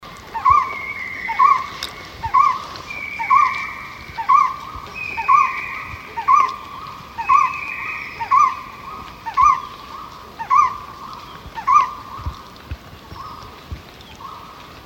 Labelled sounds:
Golden-throated Barbet (Psilopogon franklinii)
- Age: adult
- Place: Zhemgang District, Bhutan
- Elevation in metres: 600
- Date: 2020-05-07 11:00